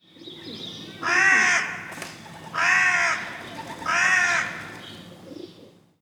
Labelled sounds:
Carrion Crow (Corvus corone)
- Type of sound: call
- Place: Cordes-sur-Ciel, Tarn, Occitanie, France
- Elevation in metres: 280
- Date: 2020-05-05 07:10